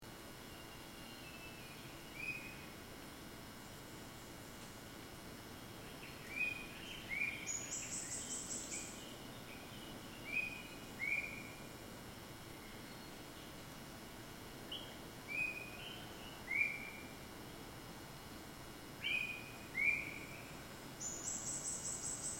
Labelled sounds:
Rusty-breasted Cuckoo (Cacomantis sepulcralis)
- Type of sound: song
- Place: Negros; Mt. Canlaon, Philippines
- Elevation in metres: 950
- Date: 2010-05-06
- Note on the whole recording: Previously published on AVoCet as AV10765. Certainty: slightly less than 100%. ID determined by: not seen. GPS: estimate from Google Earth